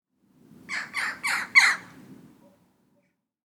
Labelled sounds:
Western Jackdaw (Coloeus monedula)
- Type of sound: flight call
- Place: Cordes-sur-Ciel, Tarn, Occitanie, France
- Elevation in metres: 280
- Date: 2023-02-25 17:00
- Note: High-pass filtered. ls5 + internal mics